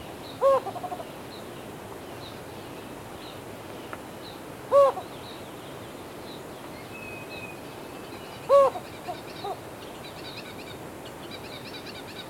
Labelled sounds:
Jocotoco Antpitta (Grallaria ridgelyi)